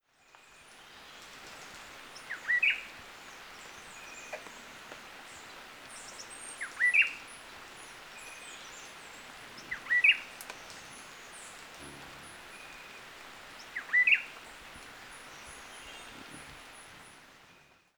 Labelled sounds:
Grey-breasted Wood Wren (Henicorhina leucophrys)
- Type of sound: song
- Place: Cabañas San Isidro, Cosanga, Napo, Ecuador
- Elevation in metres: 2100
- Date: 2015-02-26 08:30